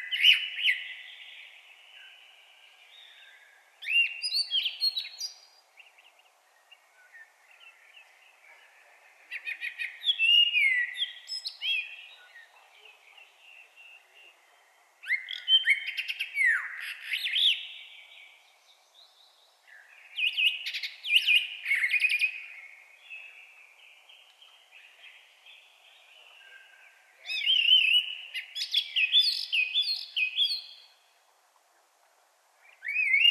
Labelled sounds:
Chinese Blackbird (Turdus mandarinus)